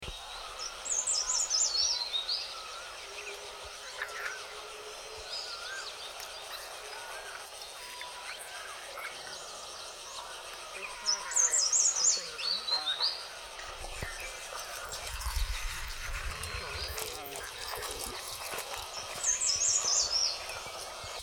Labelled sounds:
Grey-headed Canary-flycatcher (Culicicapa ceylonensis)
- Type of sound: call, song
- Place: Bhimtal, Nainital, Uttarakhand, India
- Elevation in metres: 1500
- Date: 2016-04-03 07:40